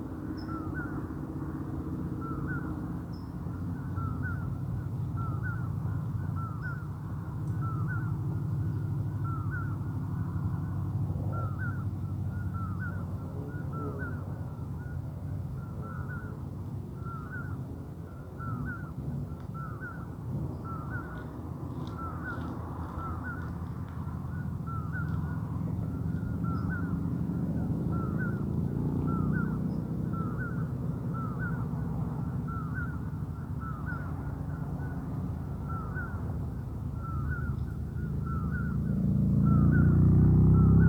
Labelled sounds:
Common Poorwill (Phalaenoptilus nuttallii)
- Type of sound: song